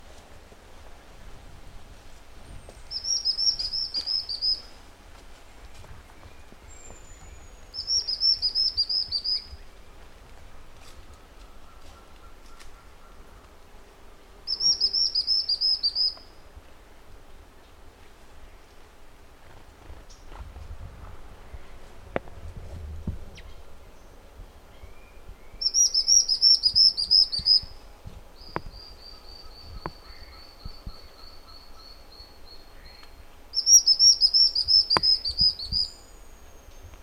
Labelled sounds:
White-bibbed Antbird (Myrmoderus loricatus)
- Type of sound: song
- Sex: male
- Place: Domingos Martins, Espírito Santo, Brazil
- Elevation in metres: 900
- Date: 2017-09-06 14:00